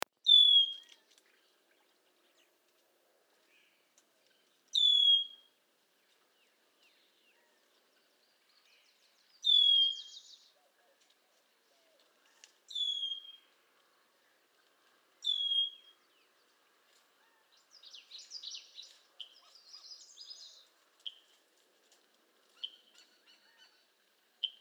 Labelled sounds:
Red-winged Blackbird (Agelaius phoeniceus)
- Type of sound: call
- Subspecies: sonoriensis
- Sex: female, male
- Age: adult
- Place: San Bernardino National Wildlife Refuge, Cochise County, Arizona, United States
- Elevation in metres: 1100
- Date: 2022-04-24 07:17
- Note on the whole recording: local breeders; interval shortened at 1:11, then male and a couple of females perched up, male doing most of the vocalizing, the male and one female calling then flight as they took off from the tops of cattails